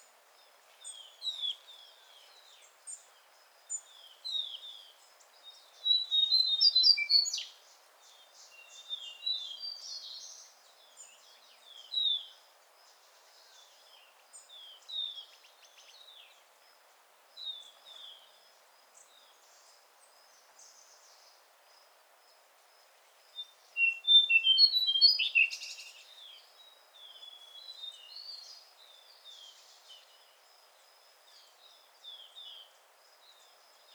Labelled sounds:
Lesser Shortwing (Brachypteryx leucophris)
- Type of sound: song